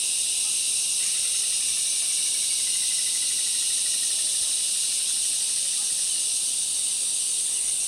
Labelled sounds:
Ruddy-breasted Crake (Zapornia fusca)
- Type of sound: song
- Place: Lakawahi area, southern peninsula, Romang Island, Indonesia
- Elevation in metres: 300
- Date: 2010-10-24 09:30
- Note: Originally thought to be Red-legged Crake, but ID still tentative